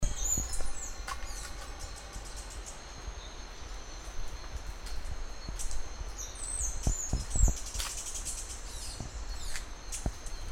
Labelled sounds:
Orange-billed Sparrow (Arremon aurantiirostris)
- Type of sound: song
- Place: Puentes Colgantes, Arenal, San Carlos, Alajuela, Costa Rica
- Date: 2009-09-09 7:53